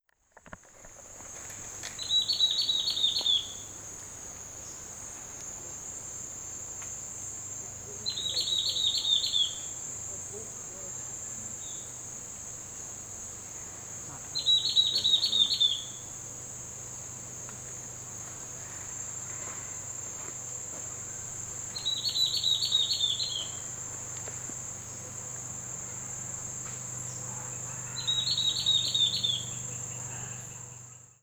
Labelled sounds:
Ferruginous-backed Antbird (Myrmoderus ferrugineus)
- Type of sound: song
- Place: Kabalebo, Suriname
- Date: 2023-02-22 13:00